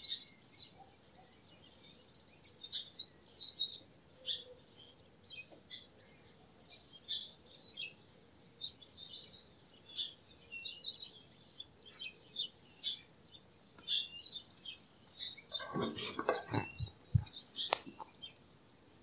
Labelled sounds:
House Sparrow (Passer domesticus)
- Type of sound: call